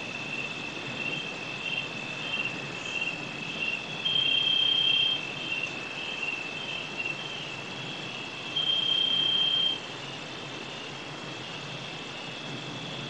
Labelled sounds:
Cinnamon Screech Owl (Megascops petersoni)
- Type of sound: song